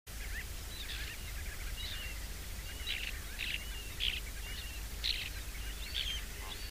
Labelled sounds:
Mediterranean Short-toed Lark (Alaudala rufescens)
- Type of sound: call
- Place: salinas de bonanza, sanlúcar de barrameda, cádiz, andalucía, Spain
- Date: 2016-08-17
- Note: Grabado por audiotrampeo en un cristalizador de salina rodeado de zonas áridas y praderas de almajo, hábitat típico de la especie